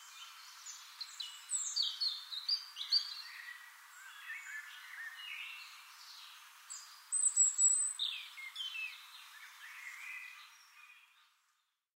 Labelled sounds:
European Robin (Erithacus rubecula)
- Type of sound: song